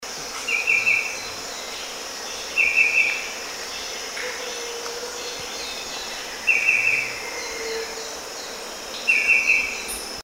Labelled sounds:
Green Shrike-Vireo (Vireolanius pulchellus)
- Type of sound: song
- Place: Bosque del Rio Tigre Lodge, Osa Peninsula, Costa Rica
- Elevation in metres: 130
- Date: 2014-01-21 10:30